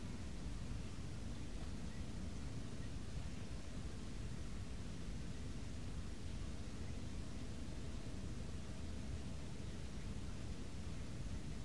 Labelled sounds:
Pied Avocet (Recurvirostra avosetta)
- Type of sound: nocturnal flight call
- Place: Wellerlooi, Bergen, Limburg, Netherlands
- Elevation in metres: 20
- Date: 2024-03-26 0:47